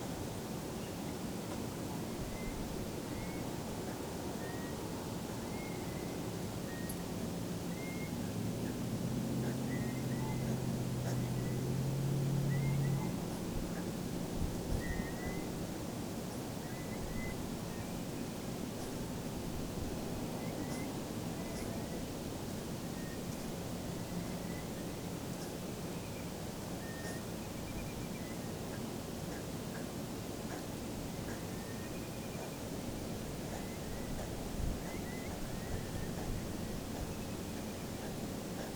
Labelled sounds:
Eurasian Curlew (Numenius arquata)
- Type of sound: nocturnal flight call
- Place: Moeskroen, Henegouwen, Waals Gewest, Belgium
- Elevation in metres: 30
- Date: 2020-04-29 01:31